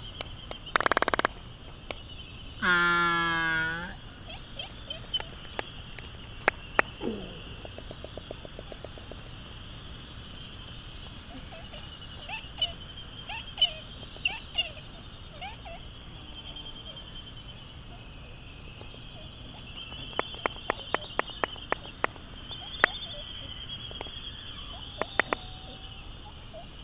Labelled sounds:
Laysan Albatross (Phoebastria immutabilis)